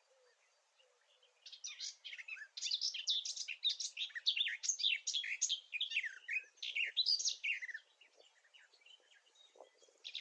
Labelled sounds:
Garden Warbler (Sylvia borin)
- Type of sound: song